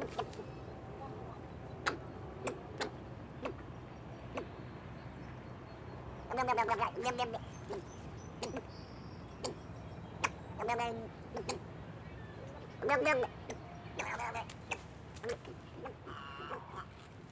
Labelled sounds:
Snowy Egret (Egretta thula)